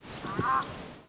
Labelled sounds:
Egyptian Goose (Alopochen aegyptiaca)
- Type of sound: call
- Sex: female, male
- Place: Açude da Apariça, Castro Verde, Beja District, Portugal
- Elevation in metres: 170
- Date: 2023-02-26 12:20